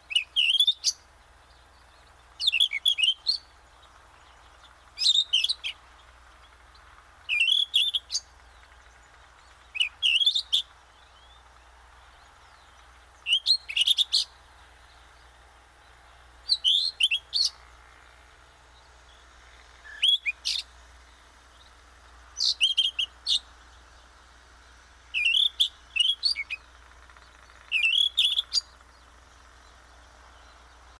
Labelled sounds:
Rufous-tailed Scrub Robin (Cercotrichas galactotes)
- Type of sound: song